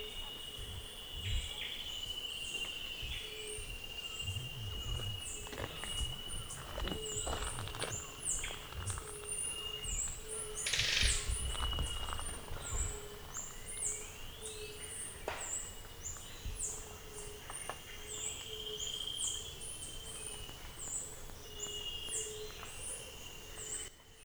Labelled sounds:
Sierra Nevada Brushfinch (Arremon basilicus)
- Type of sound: song